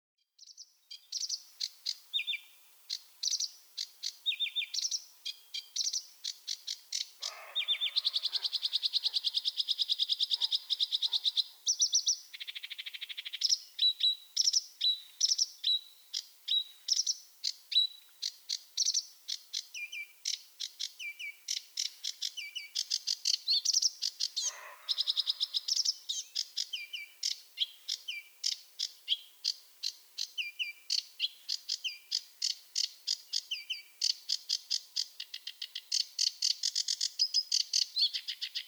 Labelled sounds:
Sedge Warbler (Acrocephalus schoenobaenus)
- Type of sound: song
- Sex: male
- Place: Stange, Hedmark, Norway
- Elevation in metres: 150
- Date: 2015-06-21 01:00